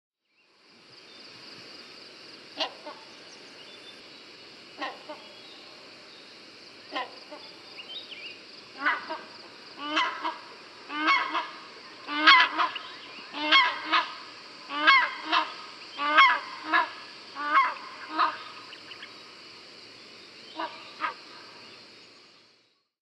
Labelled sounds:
Rhinoceros Hornbill (Buceros rhinoceros)